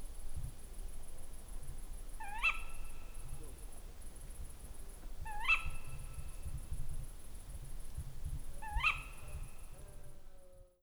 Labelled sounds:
Tawny Owl (Strix aluco)